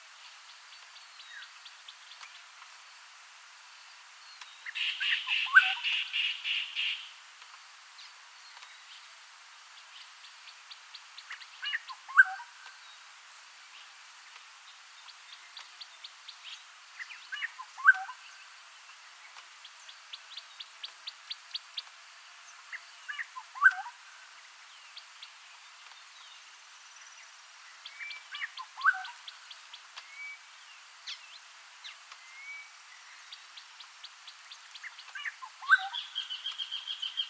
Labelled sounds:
Black-headed Oriole (Oriolus larvatus)
- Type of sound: call